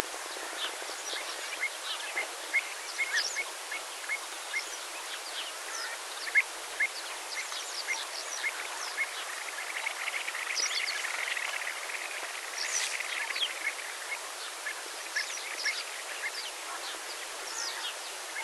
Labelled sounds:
Pied Avocet (Recurvirostra avosetta)
- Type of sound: begging call, call
- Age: adult
- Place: Villafáfila- Zamora, Spain
- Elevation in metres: 700
- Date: 2023-04-13 11:30
- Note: El la Salina Grande